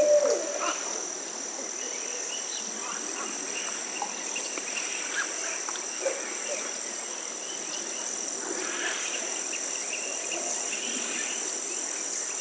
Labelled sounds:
Barred Owl (Strix varia)
- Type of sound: call